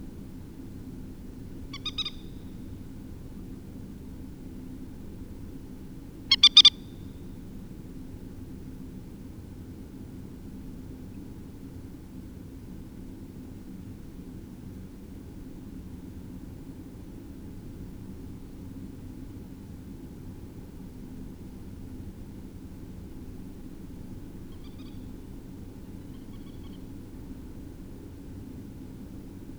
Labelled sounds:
Common Moorhen (Gallinula chloropus)
- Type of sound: nocturnal flight call